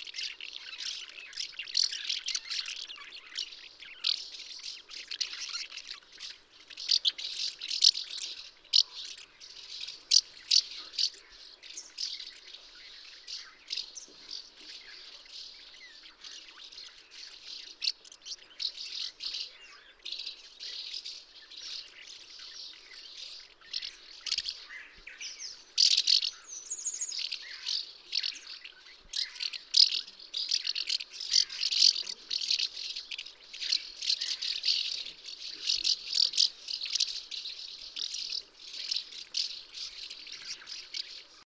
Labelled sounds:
Siberian House Martin (Delichon lagopodum)
- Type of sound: call